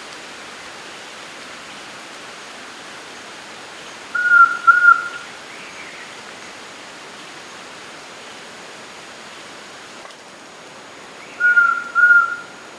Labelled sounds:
East Brazilian Pygmy Owl (Glaucidium minutissimum)
- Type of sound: song